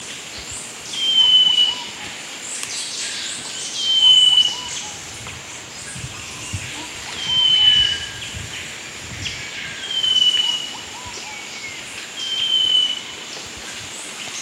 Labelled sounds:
Tawny-crowned Greenlet (Tunchiornis ochraceiceps)
- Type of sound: song
- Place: El Pauji road, Bolivar, Venezuela
- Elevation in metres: 750
- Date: 2002-07-31 10:00
- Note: ID certainty 100%. (Archiv. tape 156 side B track 41 seq. A)